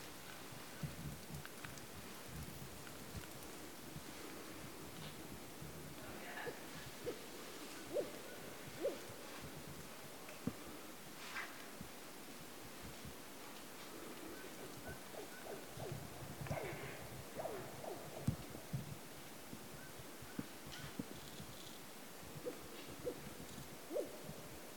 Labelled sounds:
Mottled Owl (Strix virgata)
- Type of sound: song